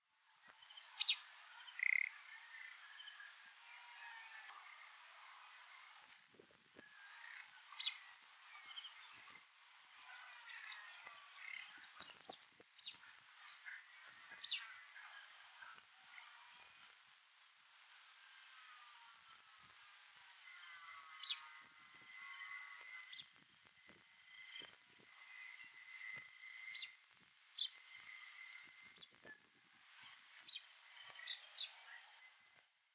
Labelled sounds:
Richard's Pipit (Anthus richardi)
- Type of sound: flight call
- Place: That Luang lake & fields, Vientiane Prefecture, Laos
- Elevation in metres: 170
- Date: 2021-09-26 08:30
- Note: Two birds calling in flight after I flushed them from a field